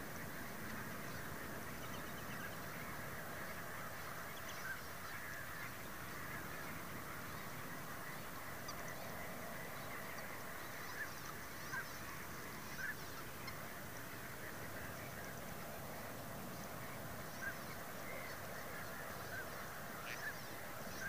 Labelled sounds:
Northern Pintail (Anas acuta)